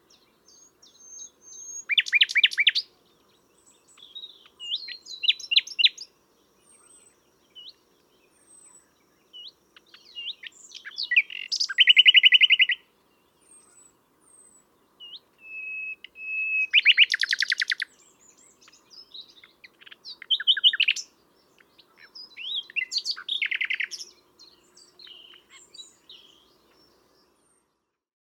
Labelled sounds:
Common Nightingale (Luscinia megarhynchos)
- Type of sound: song